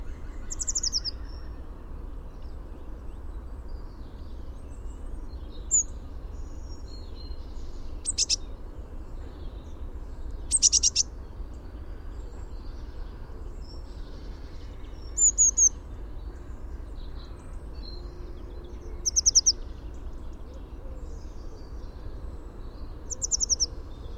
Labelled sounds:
Eurasian Blue Tit (Cyanistes caeruleus)
- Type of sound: call
- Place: Valle du Gesvres entre pont de Massigné y Pont de Forges, La Chapelle-sur-Erdre, Loire-Atlantique, Pays de la Loire, France
- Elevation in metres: 20
- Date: 2016-01-06 09:00